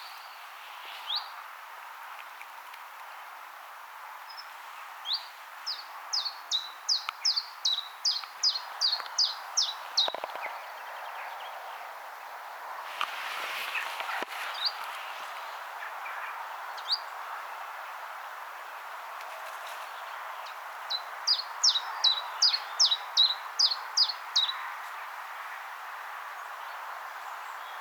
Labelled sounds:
Common Chiffchaff (Phylloscopus collybita)
- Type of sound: song
- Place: Rearsby, Leicestershire, England, United Kingdom
- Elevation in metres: 70
- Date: 2020-04-03 17:41
- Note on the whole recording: Comments: None Recording modifications: HPF 1000 Hz, 12 dB. Modified using Audacity. Recorded using Olympus LS-P1. Habitat (inc. vegetation and level): Pond in a copse. Bird in the canopy. Behaviour: Not recorded. Sex (with ID cues): Not recorded. Weather and other conditions: Not recorded. Comments on other birds: European robin singing a single phrase at the end of the recording. Common pheasant and western jackdaw can be heard calling in the recording